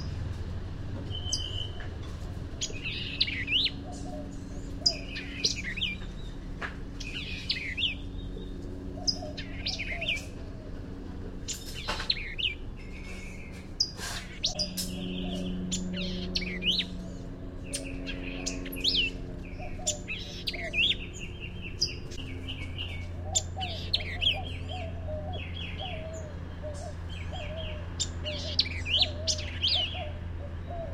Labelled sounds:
White-eyed Vireo (Vireo griseus)
- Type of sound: song